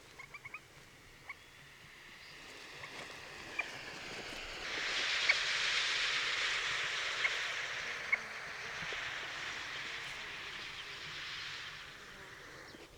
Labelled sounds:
Pallas's Sandgrouse (Syrrhaptes paradoxus)
- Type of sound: flight call
- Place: Zavkhan, Uvs, Mongolia
- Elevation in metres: 1100
- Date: 2022-09-05 18:30